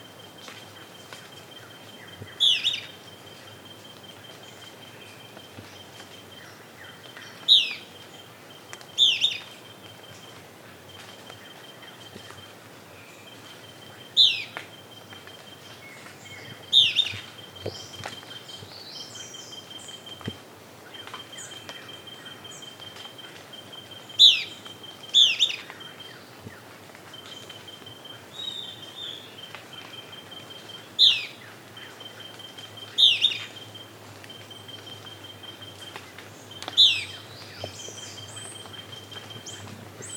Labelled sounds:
Euler's Flycatcher (Lathrotriccus euleri)
- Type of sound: song